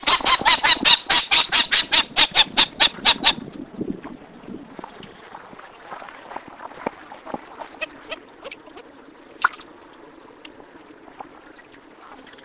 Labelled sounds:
Wattled Jacana (Jacana jacana)
- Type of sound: song
- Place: Llanos - Hato El Cedral, Venezuela
- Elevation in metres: 50